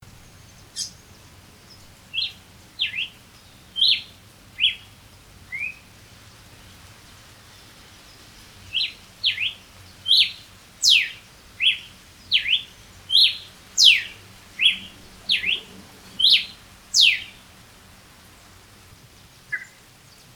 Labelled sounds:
Red-cowled Cardinal (Paroaria dominicana)
- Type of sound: song
- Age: adult
- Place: Reserva do Setor Sítio de Recreio Caraíbas-Goiânia, Goiás, Brazil
- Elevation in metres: 750
- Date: 2021-01-14 6:30